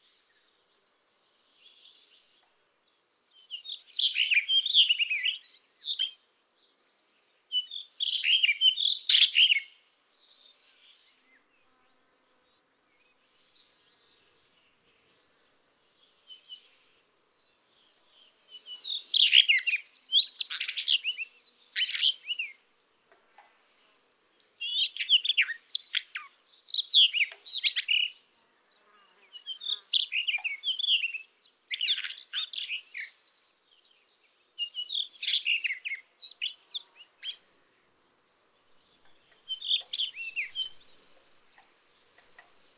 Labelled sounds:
Blue Rock Thrush (Monticola solitarius)
- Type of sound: song